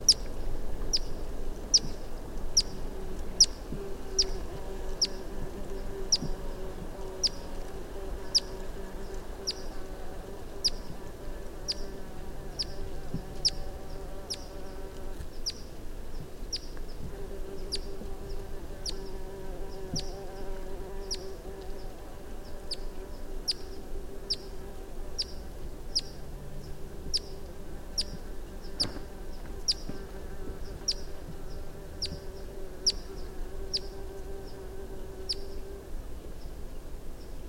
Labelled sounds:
Rivoli's Hummingbird (Eugenes fulgens)
- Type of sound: call
- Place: Chincuac, Reserva Monarca, Michoacan, Mexico
- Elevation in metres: 3200
- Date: 2017-01-10 16:00